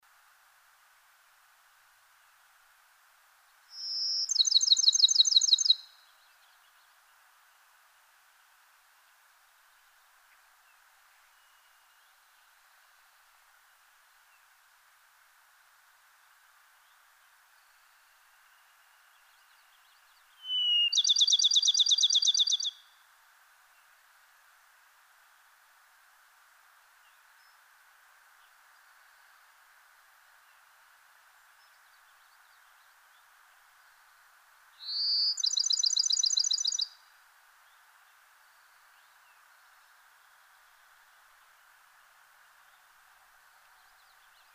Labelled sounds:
Bachman's Sparrow (Peucaea aestivalis)
- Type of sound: song
- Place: White Oak (near Newport), Carteret County, North Carolina, United States
- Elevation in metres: 10
- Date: 2021-04-05 07:07